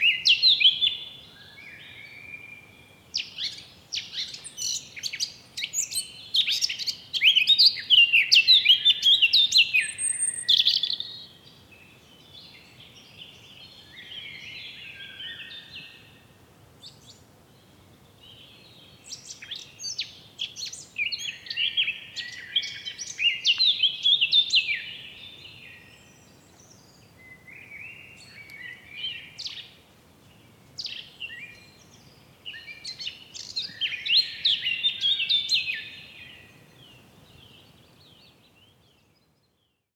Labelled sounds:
Eurasian Blackcap (Sylvia atricapilla)
- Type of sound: song